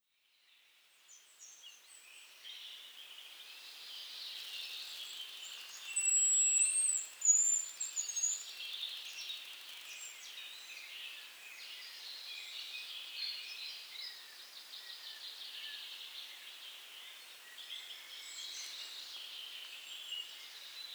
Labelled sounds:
Hazel Grouse (Tetrastes bonasia)
- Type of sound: song
- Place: Võiera, Põhja-Pärnumaa Rural Municipality, Pärnu maakond, Estonia
- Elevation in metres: 30
- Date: 2022-04-16 10:00